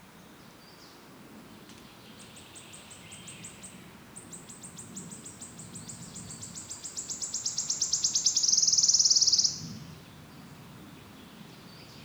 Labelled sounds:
Wood Warbler (Phylloscopus sibilatrix)
- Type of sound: song